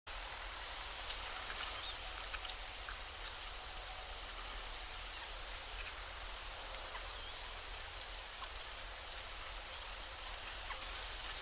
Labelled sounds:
Montagu's Harrier (Circus pygargus)
- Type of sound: call
- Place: bollullos par del condado, huelva, andalucía, Spain
- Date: 2016-06-25
- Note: Llamada poco audible, no es que el ave esté lejos. Grabado por audiotrampeo en una zona de olivar de secano cercano a un pastizal